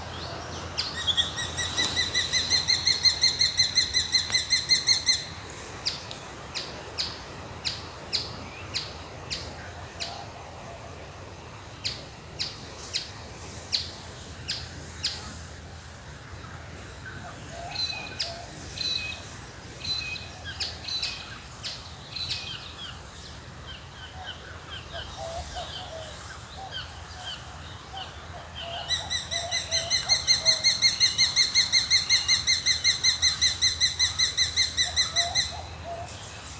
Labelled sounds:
Brown Goshawk (Accipiter fasciatus)
- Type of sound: call
- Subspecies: didimus
- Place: Moth Block (Casuarina Coastal Reserve Land Care Group) (near Tiwi), Darwin Municipality, Northern Territory, Australia
- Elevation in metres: 10
- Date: 2021-10-19 07:45